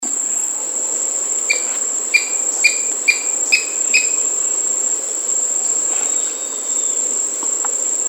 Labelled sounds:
Boat-billed Tody-Tyrant (Hemitriccus josephinae)
- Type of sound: call
- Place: Voltzberg, Raleighvallen National Park, Suriname
- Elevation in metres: 60
- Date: 2011-03-08 11:22
- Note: Response to playback from a single bird about 4-6m up in dense vine tangle at edge of treefall gap